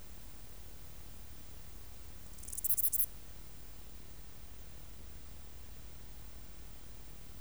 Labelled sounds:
Zapatero's Saddle Bush-cricket (Albarracinia zapaterii)
- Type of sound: calling song
- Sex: male
- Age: adult
- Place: Teruel, Sierra de Penaroya, Spain
- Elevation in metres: 1900
- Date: 1980-10-03
- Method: studio recording
- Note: Filename: edza8012_125.wav; light: position-detection lamp; tape no.: R80-6